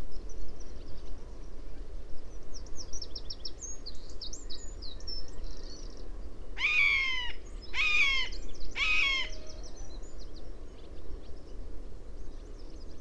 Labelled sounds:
Common Buzzard (Buteo buteo)
- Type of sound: call